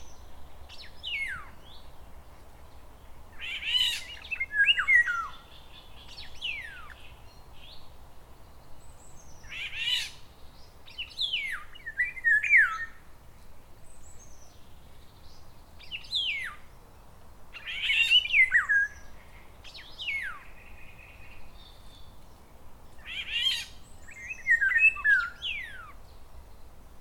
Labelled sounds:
Eurasian Golden Oriole (Oriolus oriolus)
- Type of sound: alarm call, call, song
- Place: Tiebelmündung, Steindorf am Ossiacher See, Feldkirchen, Kärnten, Austria
- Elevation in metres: 500
- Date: 2020-05-07 18:40